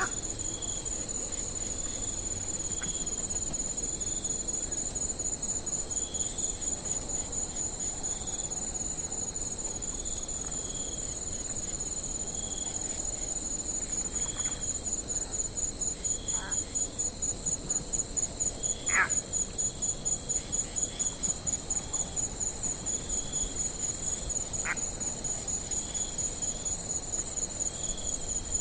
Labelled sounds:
Little Egret (Egretta garzetta)
- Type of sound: call